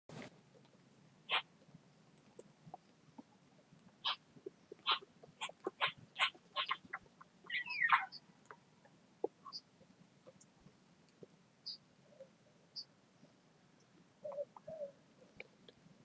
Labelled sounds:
Eurasian Magpie (Pica pica)
- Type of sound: song
- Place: Oder-Spree (near Storkow (Mark)), Brandenburg, Germany
- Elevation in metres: 40
- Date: 2019-01-06 08:29